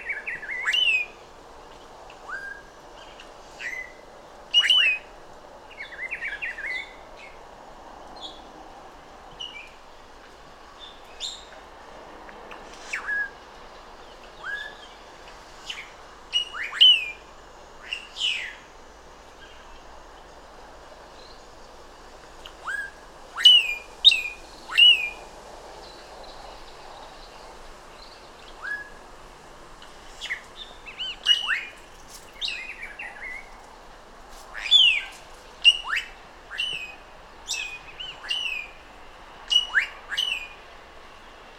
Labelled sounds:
Melodious Blackbird (Dives dives)